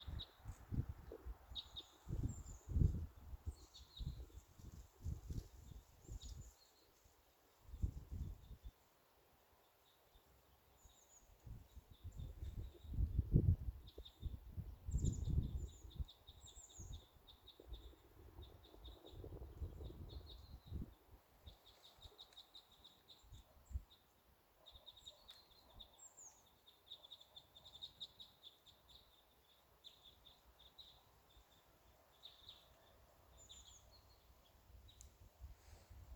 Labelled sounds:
Red Crossbill (Loxia curvirostra)
- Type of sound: call, flight call
- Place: Casali del Manco, Province of Cosenza, Calabria, Italy
- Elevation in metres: 1600
- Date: 2021-11-06 13:13